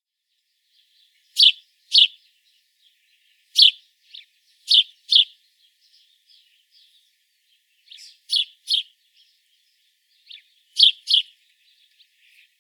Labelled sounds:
House Sparrow (Passer domesticus)